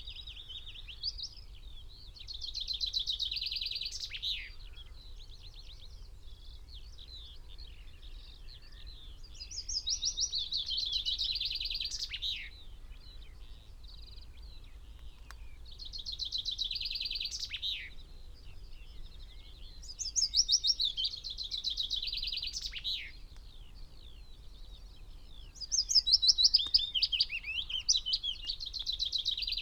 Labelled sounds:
Willow Warbler (Phylloscopus trochilus)
- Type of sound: song